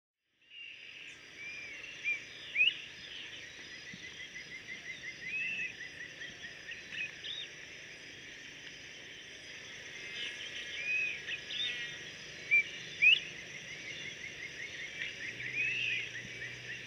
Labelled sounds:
Crested Bobwhite (Colinus cristatus)
- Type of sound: song
- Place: Zanderij, Airport area, Suriname
- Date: 2014-03-14